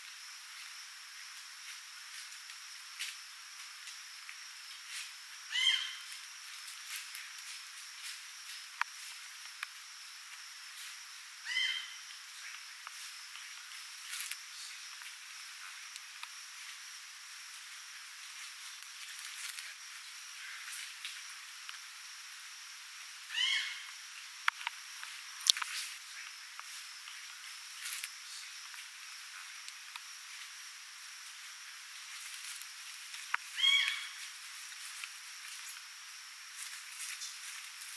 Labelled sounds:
Guianan Cock-of-the-rock (Rupicola rupicola)
- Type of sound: call